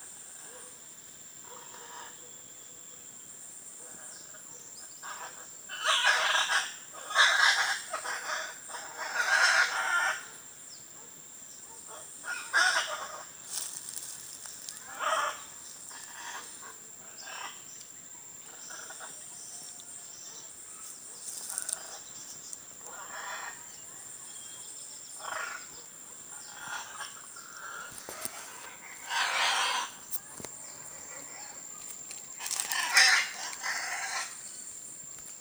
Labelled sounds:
Scarlet Macaw (Ara macao)
- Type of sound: call